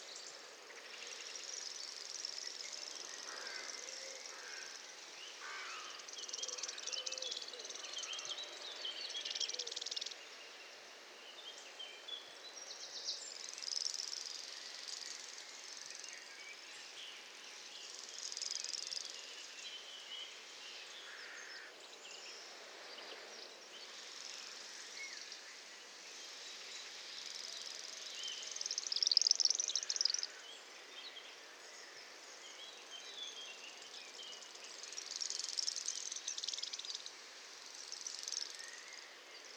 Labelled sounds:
Common Grasshopper Warbler (Locustella naevia)
- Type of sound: subsong